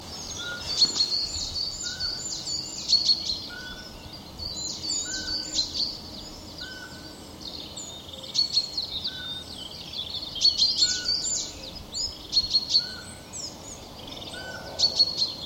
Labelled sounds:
Eurasian Pygmy Owl (Glaucidium passerinum)
- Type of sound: song
- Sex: male
- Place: Écrins National Park (near Saint-Léger-les-Mélèzes), Hautes-Alpes, Provence-Alpes-Côte d'Azur, France
- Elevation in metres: 1700
- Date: 2014-04-29 10:30